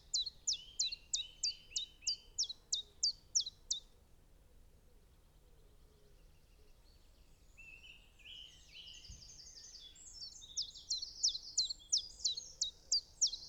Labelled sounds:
Common Chiffchaff (Phylloscopus collybita)
- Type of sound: song